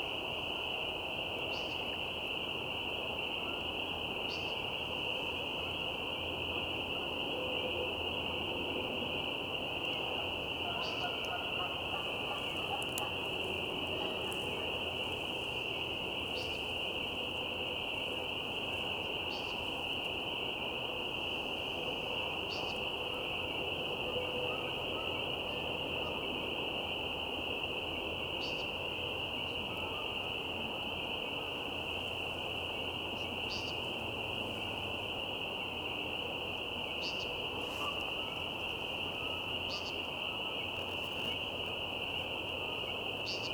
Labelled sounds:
American Woodcock (Scolopax minor)